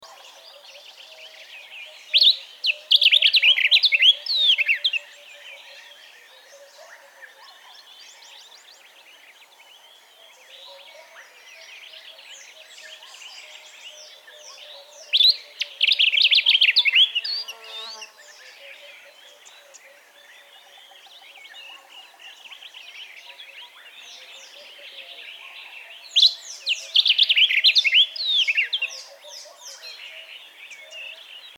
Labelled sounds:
Sombre Greenbul (Andropadus importunus)
- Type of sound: song
- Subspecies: oleaginus
- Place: Mkhuze Game Reserve, Kwazulu-Natal, South Africa
- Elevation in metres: 120
- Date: 2019-11-06 06:15